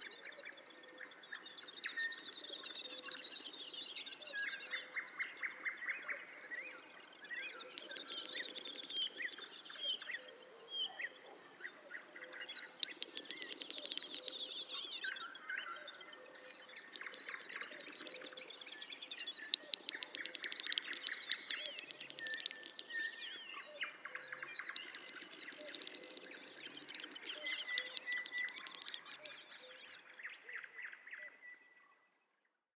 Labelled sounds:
Great Snipe (Gallinago media)
- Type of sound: song